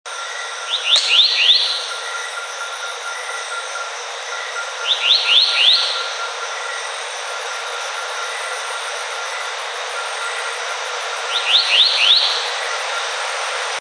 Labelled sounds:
Fraser's Rufous Thrush (Stizorhina fraseri)
- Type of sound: call
- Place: Rhoko Forest (Cercopan), Iko Esai, Cross River., Nigeria
- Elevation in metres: 150
- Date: 2015-04-05 13:10